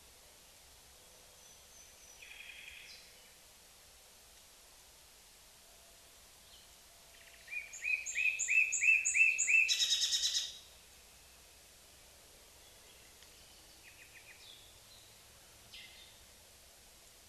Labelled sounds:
Common Nightingale (Luscinia megarhynchos)
- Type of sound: song